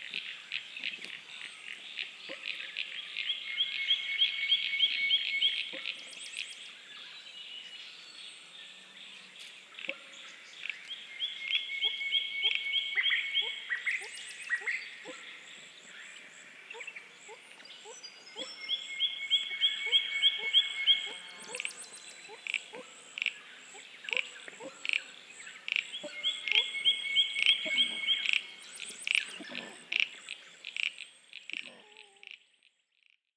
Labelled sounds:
Spotted Quail-thrush (Cinclosoma punctatum)